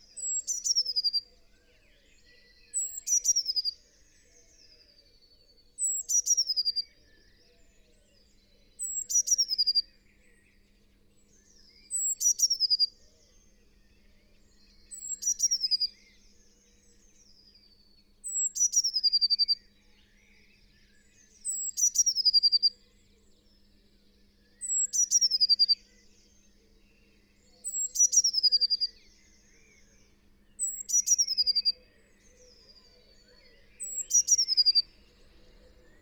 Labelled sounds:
Eurasian Blue Tit (Cyanistes caeruleus)
- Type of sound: song